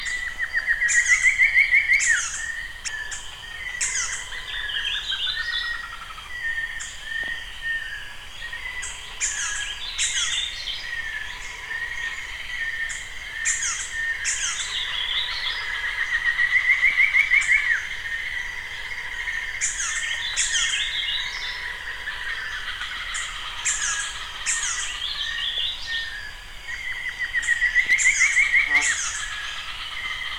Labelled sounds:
Rusty-breasted Antpitta (Grallaricula ferrugineipectus)
- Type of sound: song
- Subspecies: ferrugineipectus
- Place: Montalban La Rosa Mountains, Carabobo, Venezuela
- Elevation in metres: 1100
- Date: 1997-05-06 06:30
- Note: ID certainty 100%. (Archiv. tape 60 side A track 11 seq. A)